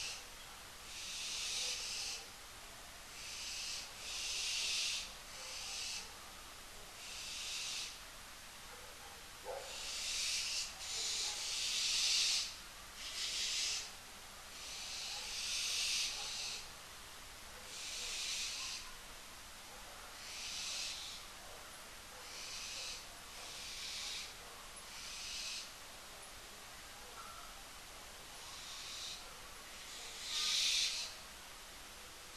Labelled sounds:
Western Barn Owl (Tyto alba)
- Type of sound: begging call